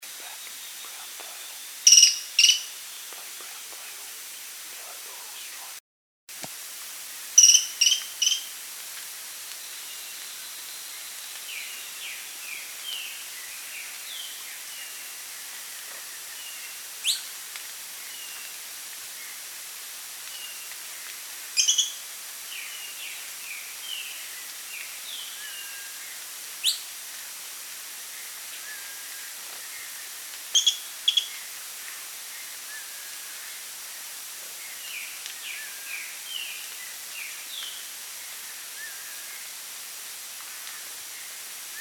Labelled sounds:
Drab-breasted Bamboo Tyrant (Hemitriccus diops)
- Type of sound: call, song
- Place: Itatiaia National Park. Três Picos trail, Brazil
- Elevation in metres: 2300
- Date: 1997-09-17 08:17